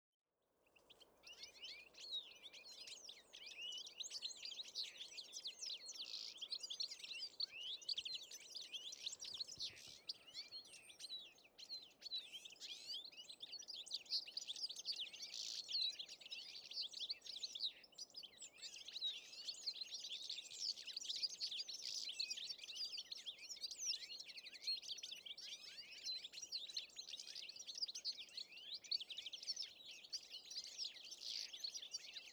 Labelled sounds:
European Goldfinch (Carduelis carduelis)
- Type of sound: song
- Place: Helgøya, Ringsaker, Hedmark, Norway
- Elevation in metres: 280
- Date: 2019-03-11 14:00